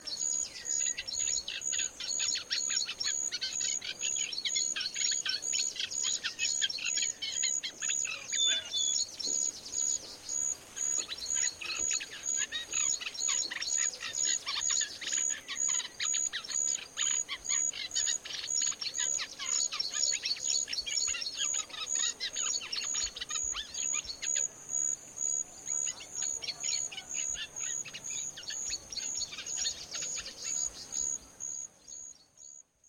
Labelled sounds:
Eurasian Reed Warbler (Acrocephalus scirpaceus)
- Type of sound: song, subsong
- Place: Mbato-Bouaké, Abidjan, District des Lagunes, Ivory Coast
- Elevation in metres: 10
- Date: 2022-01-22 09:00